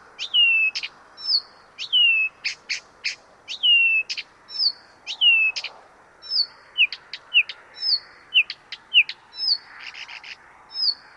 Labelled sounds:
Blyth's Reed Warbler (Acrocephalus dumetorum)